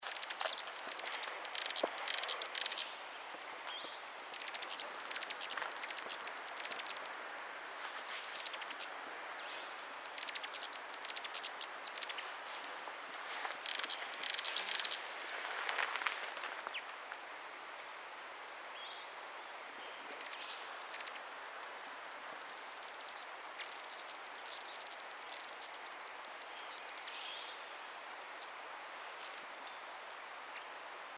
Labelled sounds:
Red-tailed Comet (Sappho sparganurus)
- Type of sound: call
- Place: Middle Cerro Tunari, Cochabamba dept., Bolivia
- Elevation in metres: 3400
- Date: 2014-09-13 08:30
- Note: Chase call given in response to playback from at least three individuals (most on-mic bird probably a female) that were foraging amid flowering bushes on steep slope in semi-arid montane growth with scattered agricultural plots